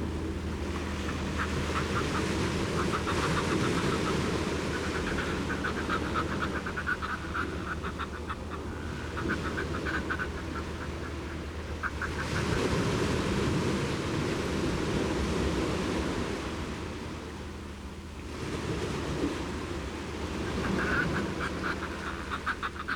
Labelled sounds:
Northern Fulmar (Fulmarus glacialis)
- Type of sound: call